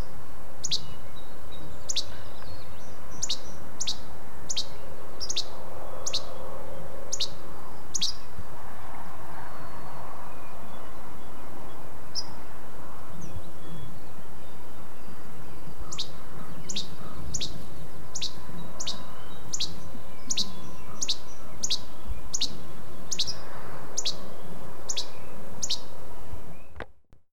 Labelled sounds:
Least Flycatcher (Empidonax minimus)